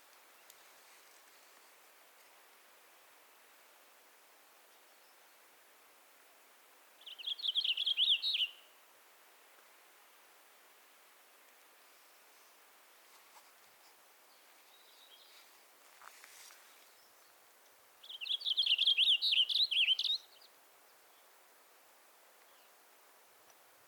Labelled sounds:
Cassin's Finch (Haemorhous cassinii)
- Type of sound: song